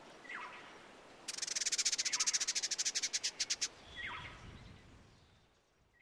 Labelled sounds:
Village Indigobird (Vidua chalybeata)
- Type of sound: call
- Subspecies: chalybeata
- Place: Île du Lamantin, Parc du W, Niger
- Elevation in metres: 180
- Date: 2018-12-10 08:00